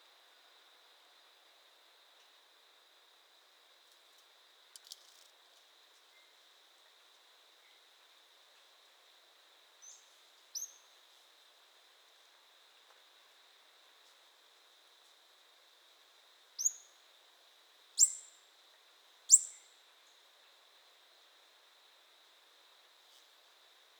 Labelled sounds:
Yellow-olive Flatbill (Tolmomyias sulphurescens)
- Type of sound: call?